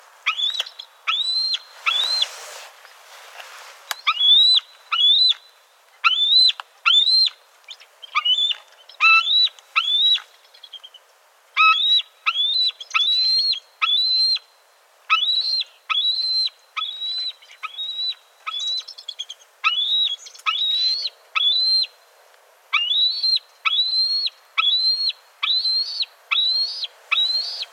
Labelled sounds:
Bald Eagle (Haliaeetus leucocephalus)
- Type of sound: call
- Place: Crockett Lake, Island County, Washington, United States
- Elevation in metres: 0
- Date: 2023-02-06 08:30